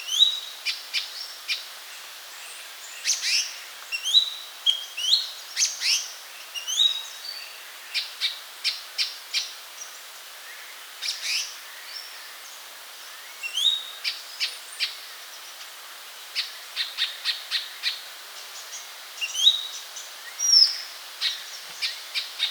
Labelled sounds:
Yellow-throated Leafbird (Chloropsis palawanensis)